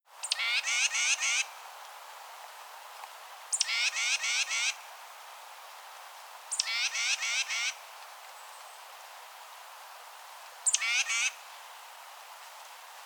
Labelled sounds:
Tufted Titmouse (Baeolophus bicolor)
- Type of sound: call, scold
- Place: Crow's Nest Natural Area Preserve, Stafford County, Virginia, United States
- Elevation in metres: 40
- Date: 2017-03-25 11:00